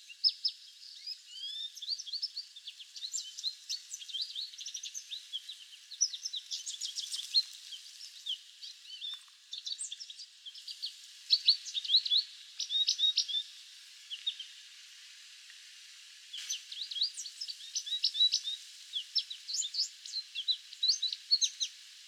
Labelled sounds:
American Goldfinch (Spinus tristis)
- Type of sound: song